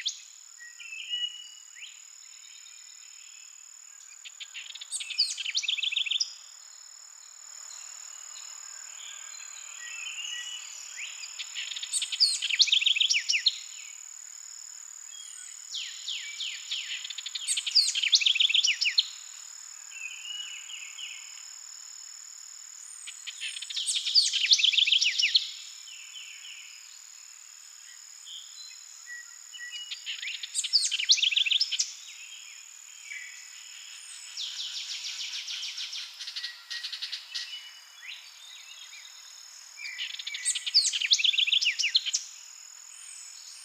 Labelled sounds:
House Wren (Troglodytes aedon)
- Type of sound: song